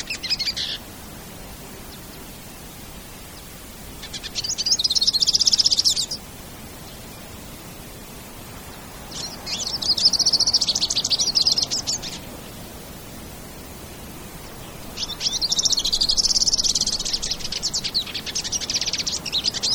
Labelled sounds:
Hooded Siskin (Spinus magellanicus)
- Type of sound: song